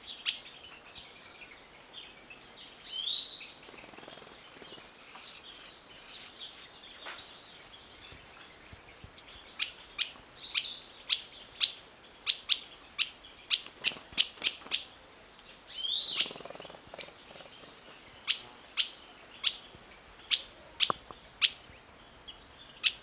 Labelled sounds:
Sao Tome Weaver (Ploceus sanctithomae)
- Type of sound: call